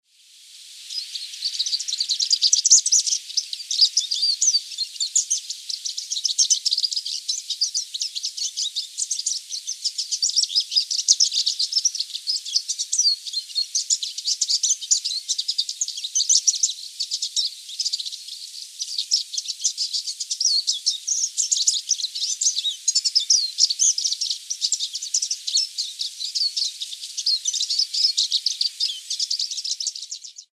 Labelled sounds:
Black-chinned Siskin (Spinus barbatus)
- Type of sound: song
- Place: Cartagena, San Antonio, V Region, Chile
- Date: 2001-07-21